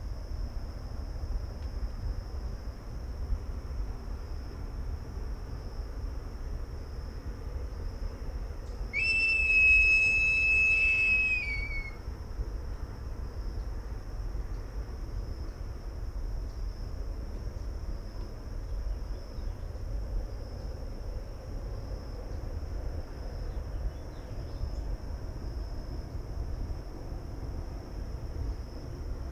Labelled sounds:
Great Black Hawk (Buteogallus urubitinga)
- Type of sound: song